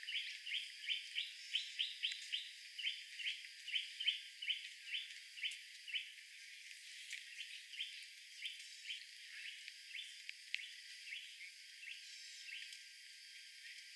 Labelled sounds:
Dark-capped Bulbul (Pycnonotus tricolor)
- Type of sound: call
- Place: Arusha, Arusha, Arusha Region, Tanzania
- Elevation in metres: 1500
- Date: 2018-06-08 18:00
- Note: In the garden of our lodge, in Aruscha